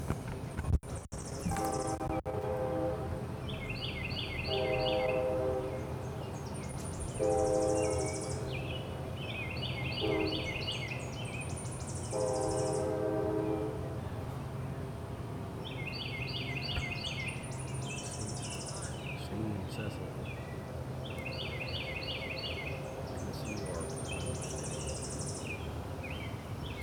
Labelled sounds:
Tennessee Warbler (Leiothlypis peregrina)
- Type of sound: song
- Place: 6 (near Bossier City), Bossier Parish, Louisiana, United States
- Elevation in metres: 50
- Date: 2013-06-16 08:11